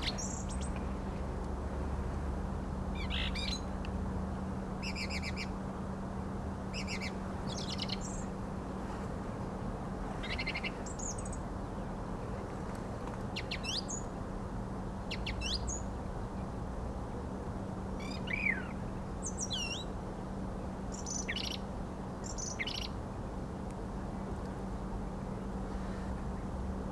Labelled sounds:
Song Thrush (Turdus philomelos)
- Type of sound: song